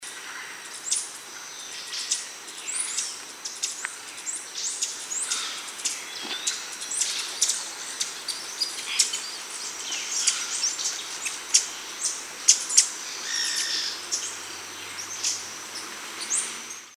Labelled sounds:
Paradise Tanager (Tangara chilensis)
- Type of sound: call
- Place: Serra do Navio, AP, Brazil
- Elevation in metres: 170
- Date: 2000-12-01 11:56
- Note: terra firme forest edge - natural calls by one, or possibly two birds, 15m above mic in tree beside road